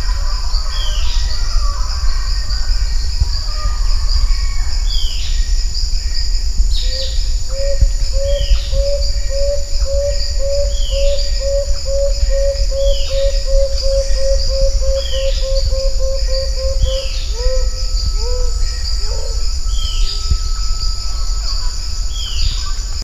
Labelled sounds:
Striated Antthrush (Chamaeza nobilis)
- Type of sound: song